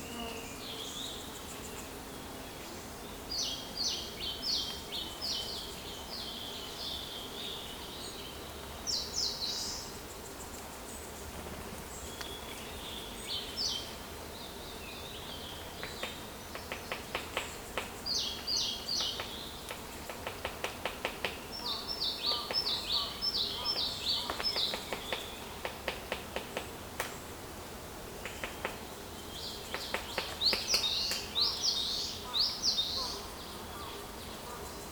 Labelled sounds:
Eastern Crowned Warbler (Phylloscopus coronatus)
- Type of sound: song